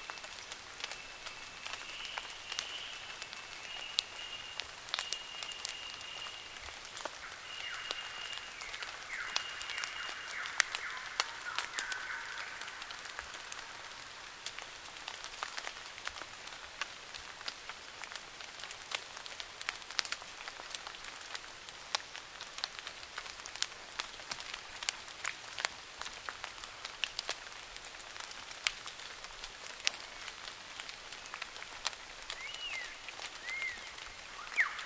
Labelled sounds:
Superb Lyrebird (Menura novaehollandiae)
- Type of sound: song